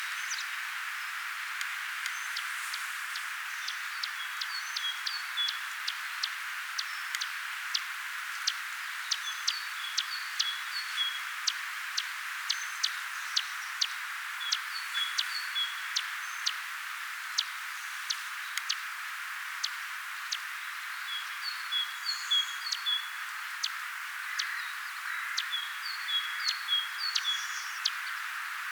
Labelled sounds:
White Wagtail (Motacilla alba)
- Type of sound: song
- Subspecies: baicalensis
- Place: Rechka Mishiha village at Baikal Ringing Station, Tankhoy, Irkutsk, Russian Federation
- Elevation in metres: 461
- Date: 2018-05-27 10:23